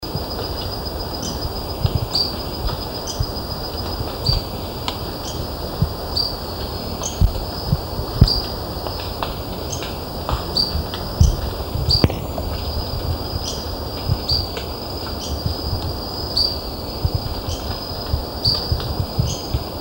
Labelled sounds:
Napo Sabrewing (Campylopterus villaviscensio)
- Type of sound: song
- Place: Morona-Santiago: w-slope Cord. de Cutucú, Ecuador
- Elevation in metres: 1370
- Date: 2002-08-14 17:15